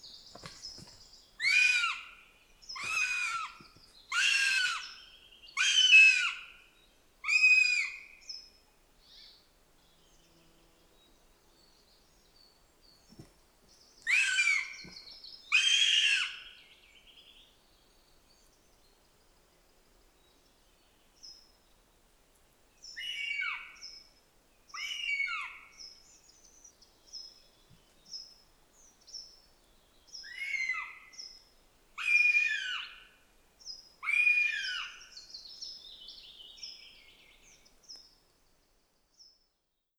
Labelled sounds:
Northern Goshawk (Accipiter gentilis)
- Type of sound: begging call